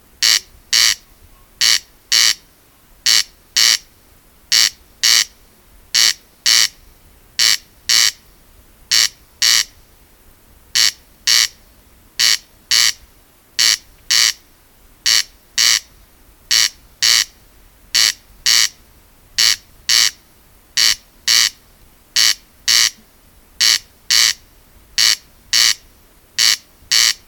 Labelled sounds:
Corn Crake (Crex crex)
- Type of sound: song